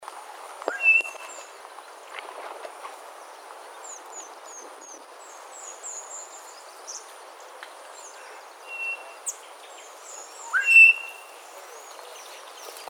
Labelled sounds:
Lafresnaye's Vanga (Xenopirostris xenopirostris)
- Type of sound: call
- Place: Ifaty (Mossa park), ca 26 km N of Toliara, Toliara Prov., Madagascar
- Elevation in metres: 30
- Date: 2007-11-24 16:30
- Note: Calls in response to playback from a young male